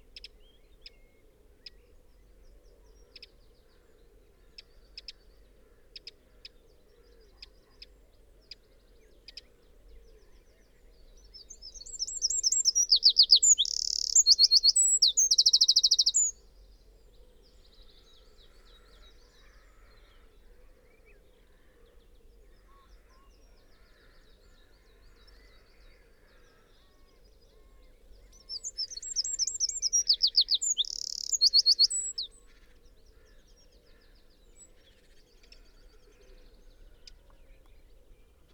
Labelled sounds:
Eurasian Wren (Troglodytes troglodytes)